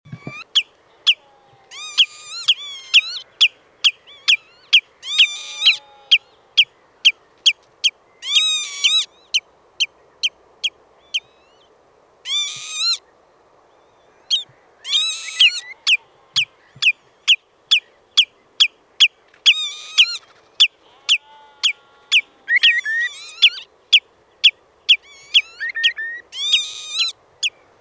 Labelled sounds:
Common Redshank (Tringa totanus)
- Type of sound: alarm call
- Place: Great Britain, Highland Council, Scotland, United Kingdom
- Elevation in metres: 240
- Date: 2021-06-23 20:30